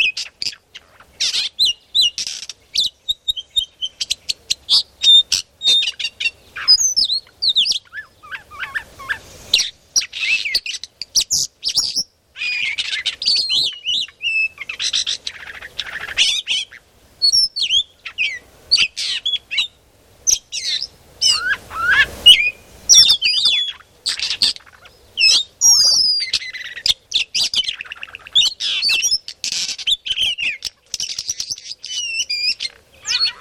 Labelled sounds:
Mocking Cliff Chat (Thamnolaea cinnamomeiventris)
- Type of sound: song